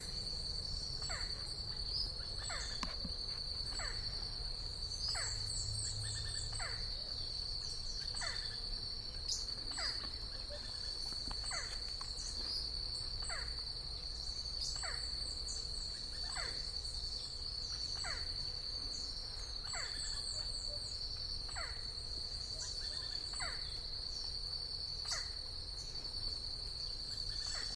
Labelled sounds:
Robust Woodpecker (Campephilus robustus)
- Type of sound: call
- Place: Botelhos, Minas Gerais, Brazil
- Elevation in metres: 950
- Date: 2014-01-24 07:30